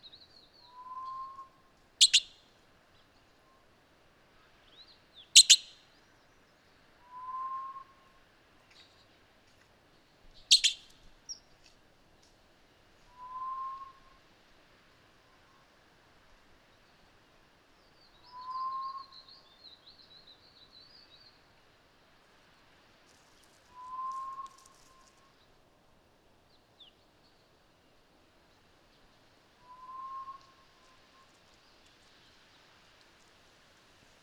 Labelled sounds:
Red-billed Blue Magpie (Urocissa erythroryncha)
- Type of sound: call